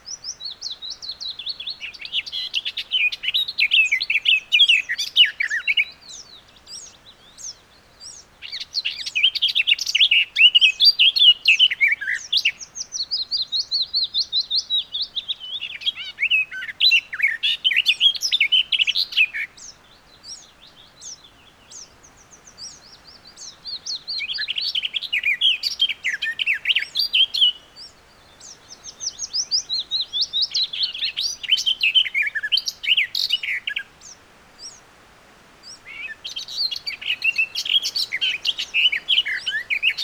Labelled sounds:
Garden Warbler (Sylvia borin)